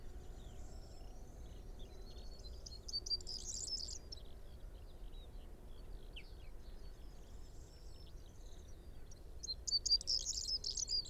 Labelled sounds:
Corn Bunting (Emberiza calandra)
- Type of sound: song
- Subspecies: calandra
- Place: Ryedale District (near West Lutton), North Yorkshire, England, United Kingdom
- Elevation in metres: 90
- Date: 2022-04-21 08:15